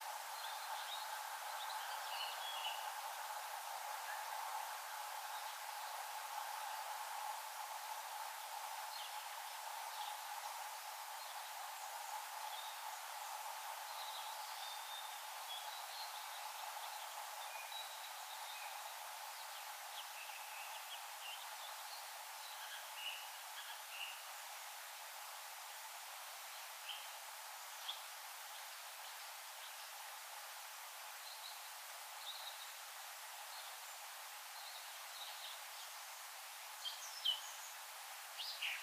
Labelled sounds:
Song Thrush (Turdus philomelos)
- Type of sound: song, subsong
- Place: East of awo-Senioren Haunstetten - near Augsburg, Germany
- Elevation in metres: 500
- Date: 2015-06-10 20:30